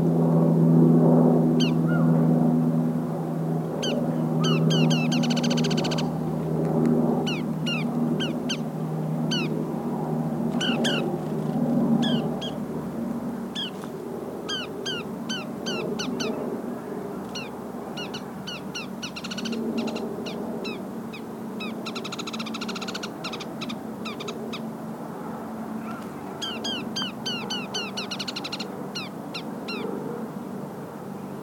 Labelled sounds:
Rufous-crowned Sparrow (Aimophila ruficeps)
- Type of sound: call